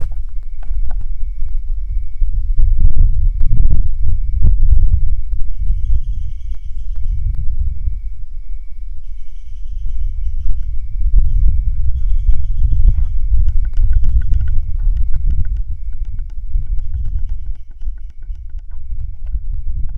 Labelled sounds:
Tatama Tapaculo (Scytalopus alvarezlopezi)
- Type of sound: song
- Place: Queremal, Valle del Cauca, Colombia
- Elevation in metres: 1400
- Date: 2014-10-12 10:00